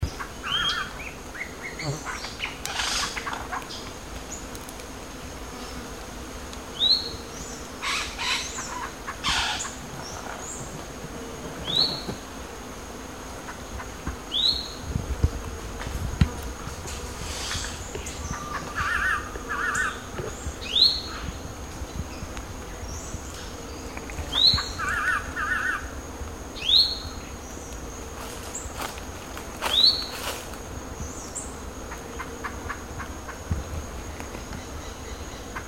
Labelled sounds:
Unicolored Thrush (Turdus haplochrous)
- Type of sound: call
- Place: La Habana, El Cutal, Beni dept., Bolivia
- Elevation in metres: 160
- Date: 2010-09-11 10:05